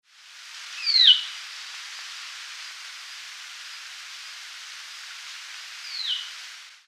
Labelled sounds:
Band-tailed Manakin (Pipra fasciicauda)
- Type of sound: song
- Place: PN San Rafael-Di Tore, Itapua, Paraguay
- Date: 2000-07-30